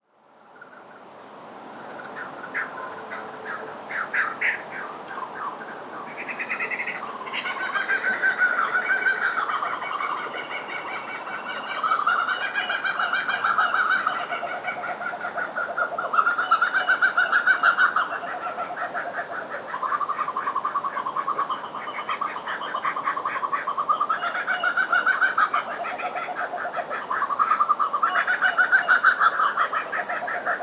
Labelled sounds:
Laughing Kookaburra (Dacelo novaeguineae)
- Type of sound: call
- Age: adult
- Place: Littlehampton, District Council of Mount Barker, South Australia, Australia
- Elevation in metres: 360
- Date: 2021-02-12 05:58
- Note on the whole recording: Birds calling in the distance. Noise Reduction 250Hz 12dB, High Pass Filter 250Hz 12dB, Low Pass Filter 5000Hz 12dB, Normalize -3.0dB